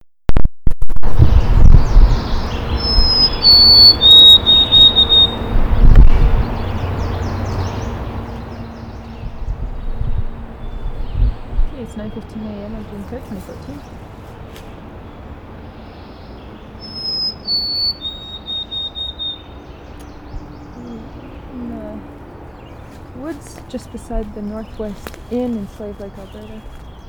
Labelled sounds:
White-throated Sparrow (Zonotrichia albicollis)
- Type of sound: song
- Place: Slave Lake, Canada
- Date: 2016-06-03 09:15
- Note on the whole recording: Song type: Lascending. Stroph Type: Doublet